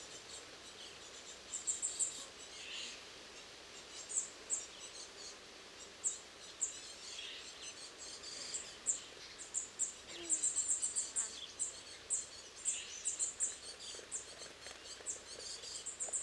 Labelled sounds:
Hawfinch (Coccothraustes coccothraustes)
- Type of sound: alarm call